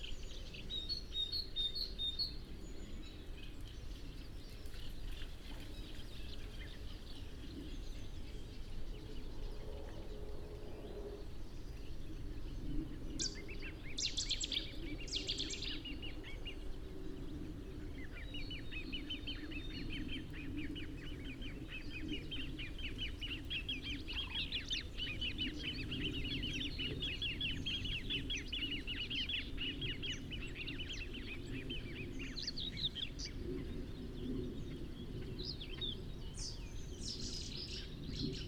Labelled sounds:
Great Crested Grebe (Podiceps cristatus)
- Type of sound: call